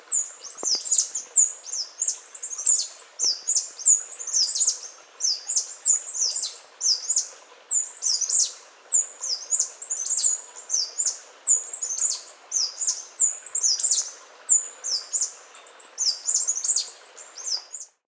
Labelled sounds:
Perija Brushfinch (Arremon perijanus)
- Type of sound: song
- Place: Manaure, Cesar, Colombia
- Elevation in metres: 1800
- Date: 2018-12-09 08:00